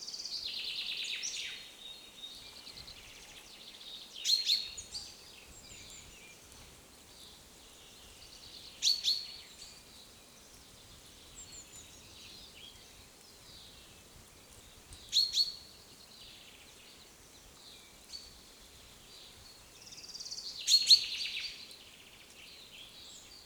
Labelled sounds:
Common Chaffinch (Fringilla coelebs)
- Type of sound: call